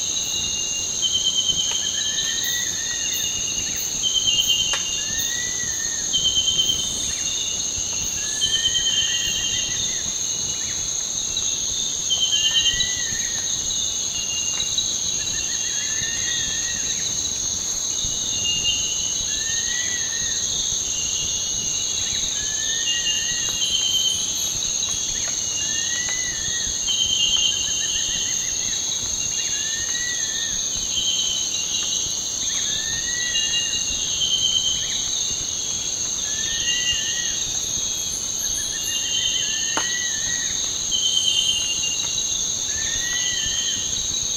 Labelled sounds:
Rufous-tailed Flatbill (Ramphotrigon ruficauda)
- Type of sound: song